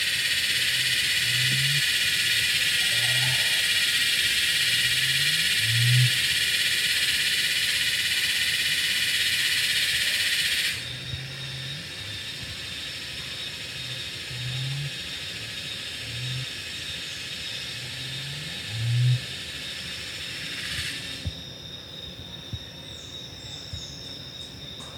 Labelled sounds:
Great Curassow (Crax rubra)
- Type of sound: song
- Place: La Fortuna, San Carlos, Alajuela Province, Costa Rica
- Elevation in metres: 700
- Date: 2022-04-18 16:30
- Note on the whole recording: Same as XC716481